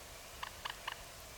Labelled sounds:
Common Moorhen (Gallinula chloropus)
- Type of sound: nocturnal flight call
- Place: Arrondissement de Poitiers (near Liniers), Vienne, Nouvelle-Aquitaine, France
- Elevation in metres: 130
- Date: 2022-04-14 02:00